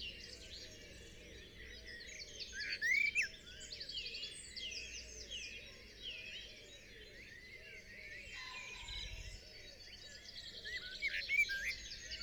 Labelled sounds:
Common Blackbird (Turdus merula)
- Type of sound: song